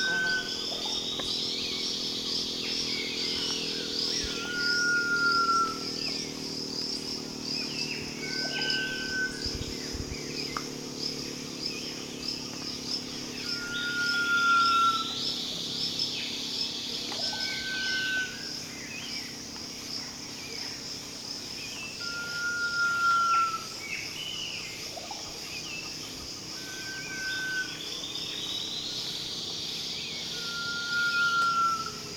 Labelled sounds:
Sunbittern (Eurypyga helias)
- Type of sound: song